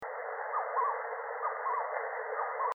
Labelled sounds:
Tawny-collared Nightjar (Antrostomus salvini)
- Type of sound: song
- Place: Santiago, Santiago, Nuevo León, Mexico
- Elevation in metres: 600
- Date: 2021-03-23 07:00